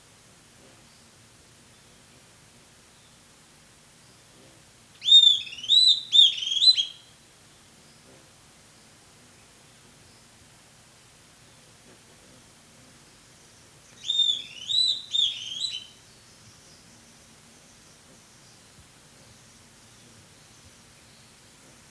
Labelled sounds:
Southern Antpipit (Corythopis delalandi)
- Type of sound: song